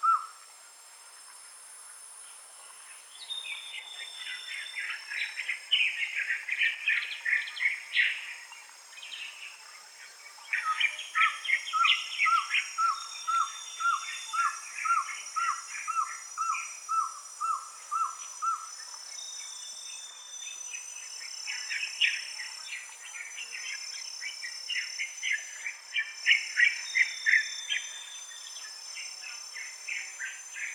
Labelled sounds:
Bar-tailed Trogon (Apaloderma vittatum)
- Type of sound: song